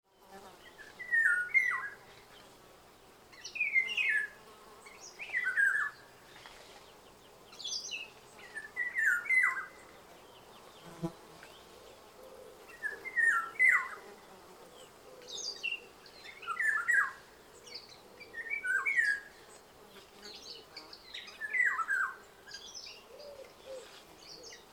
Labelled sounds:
Eurasian Golden Oriole (Oriolus oriolus)
- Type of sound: song, subsong
- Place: Gmina Lipowiec Kościelny (near Mława), mławski, mazowieckie, Poland
- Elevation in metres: 140
- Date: 2019-06-29 07:30